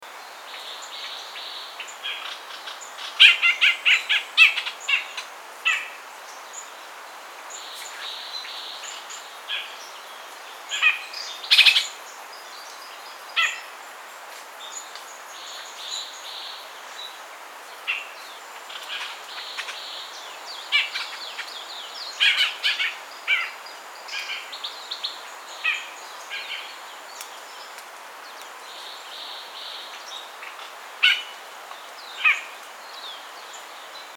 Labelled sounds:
Yellow-streaked Greenbul (Phyllastrephus flavostriatus)
- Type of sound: call
- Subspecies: vincenti
- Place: Ruo Gorge, Mt Mulanje, Southern Region, Malawi
- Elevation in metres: 1100
- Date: 2015-12-10 14:43